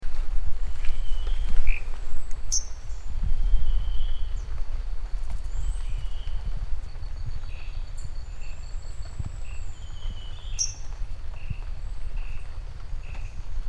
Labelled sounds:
Black Solitaire (Entomodestes coracinus)
- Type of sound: call?
- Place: Near El Cairo, Choco, Colombia
- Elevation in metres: 2000
- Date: 2008-02-15 12:30
- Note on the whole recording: Great bird! Okey, I noted three different vocalisations. This is one of them. I copy-pasted here, to get a decent amount of this particular call